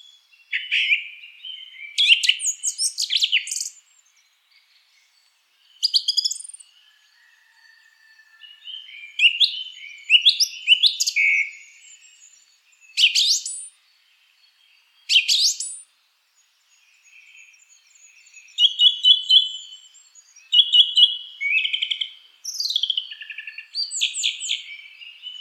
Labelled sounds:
Song Thrush (Turdus philomelos)
- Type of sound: song